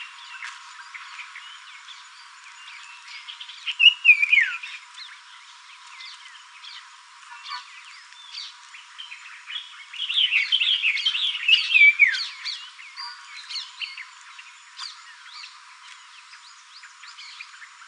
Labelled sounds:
Common Iora (Aegithina tiphia)
- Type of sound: call